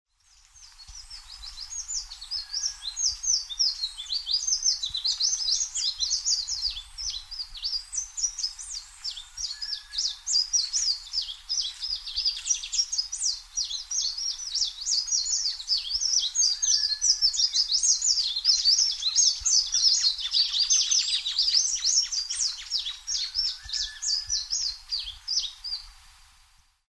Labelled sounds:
Golden-fronted Whitestart (Myioborus ornatus)
- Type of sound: Song
- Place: Bogota, Quebrada la Vieja, Colombia
- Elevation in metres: 2900
- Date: 2002-12-12 06:00